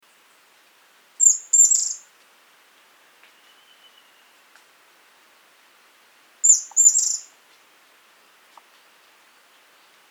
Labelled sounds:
Black-capped Tyrannulet (Phyllomyias nigrocapillus)
- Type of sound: song
- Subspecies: nigrocapillus
- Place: Tapichalaca NR, Zamora Chinchipe, Ecuador
- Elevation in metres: 2600
- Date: 2018-03-30